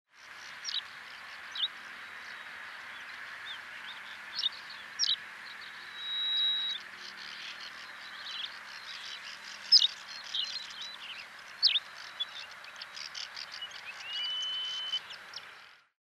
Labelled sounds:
Ashy-crowned Sparrow-Lark (Eremopterix griseus)
- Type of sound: song
- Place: Roopvas, India
- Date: 2019-04-07 16:30